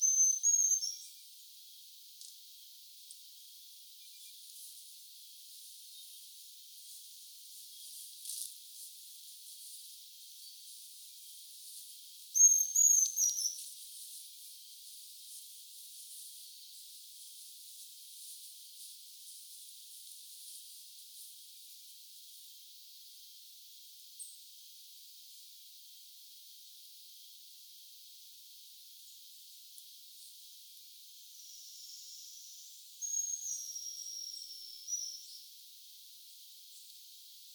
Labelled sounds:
Bronze-olive Pygmy Tyrant (Pseudotriccus pelzelni)
- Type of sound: song
- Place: Parque Regional Ucumari--sector Otun-Cedral, Colombia
- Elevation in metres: 2000
- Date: 2018-09-21 6:00
- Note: Bird not seen, only recorded. Possibly a Bronze-olive Pygmy Tyrant (Pseudotriccus pelzelni )?